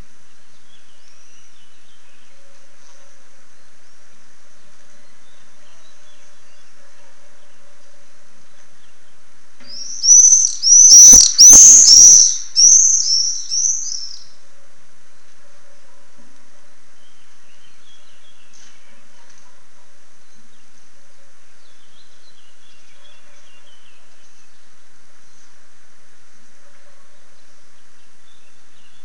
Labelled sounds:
Common Swift (Apus apus)
- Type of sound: flight call